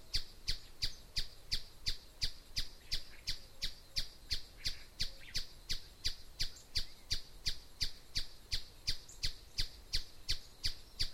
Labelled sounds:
Planalto Tapaculo (Scytalopus pachecoi)
- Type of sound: song